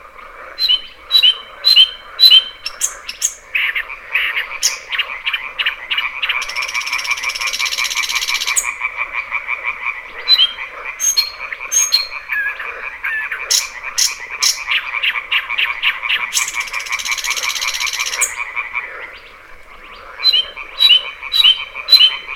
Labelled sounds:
Thrush Nightingale (Luscinia luscinia)